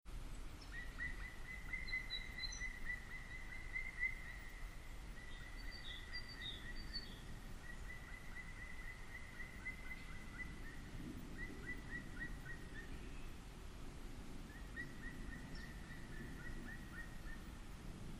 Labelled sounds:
Black Woodpecker (Dryocopus martius)
- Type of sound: call
- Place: PR Sidonie; Brumov-Bylnice, Zlín, Zlínský kraj, Czech Republic
- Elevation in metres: 500
- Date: 2019-02-06 07:00
- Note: Old beechwood